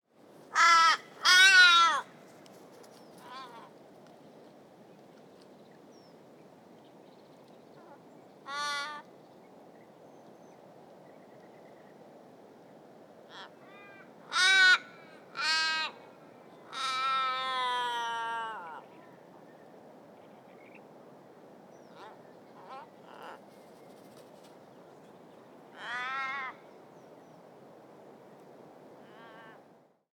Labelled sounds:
Australian Raven (Corvus coronoides)
- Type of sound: call
- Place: Paroo Darling National Park, New South Wales, Australia
- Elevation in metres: 120
- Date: 2021-10-02 09:00